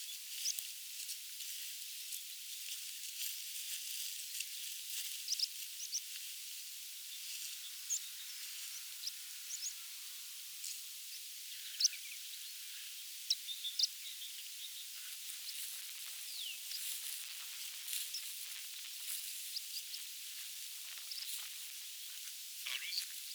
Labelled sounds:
Meadow Pipit (Anthus pratensis)
- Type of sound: flight call